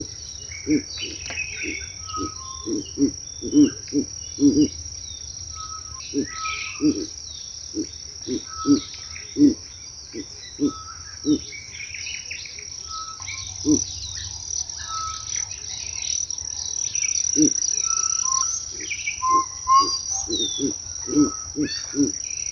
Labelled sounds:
Verreaux's Eagle-Owl (Bubo lacteus)
- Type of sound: call, song
- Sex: female, male
- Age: adult
- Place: Maweni, Meru, Arusha Region, Tanzania
- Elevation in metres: 1000
- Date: 2021-02-15 10:00